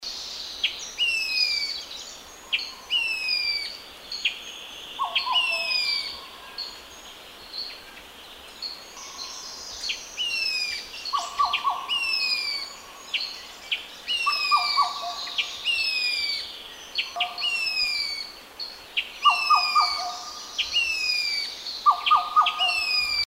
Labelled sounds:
Malagasy Bulbul (Hypsipetes madagascariensis)
- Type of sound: call
- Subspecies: madagascariensis
- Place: Mantadia National Park, Moramanga, Toamasina, Madagascar
- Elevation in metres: 950
- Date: 2013-11-17 10:30